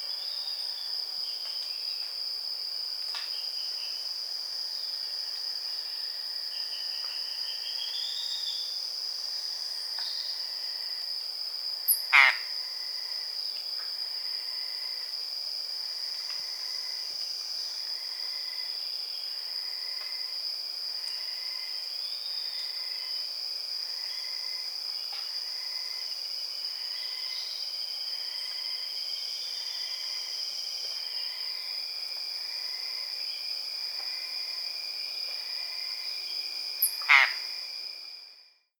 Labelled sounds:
Golden-winged Manakin (Masius chrysopterus)
- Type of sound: call